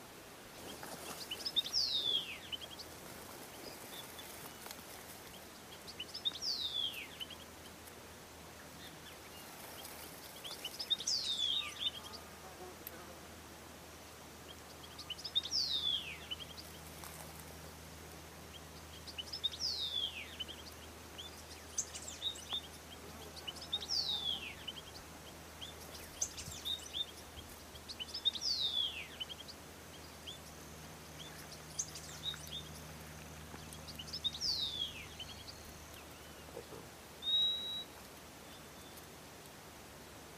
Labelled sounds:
Purple-throated Euphonia (Euphonia chlorotica)
- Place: Fazenda São Miguel, Itajá, Goiás, Brazil
- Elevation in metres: 550
- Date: 2024-01-19 8:58